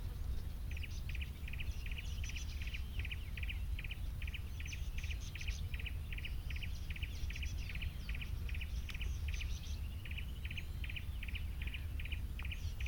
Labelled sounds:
Yellow-breasted Apalis (Apalis flavida)
- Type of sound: song
- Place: Lake Nakuru National Park, Kenya
- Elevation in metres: 1800
- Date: 2018-03-18 09:30